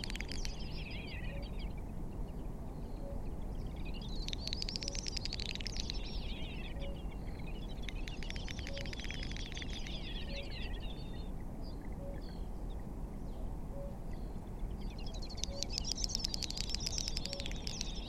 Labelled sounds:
Great Snipe (Gallinago media)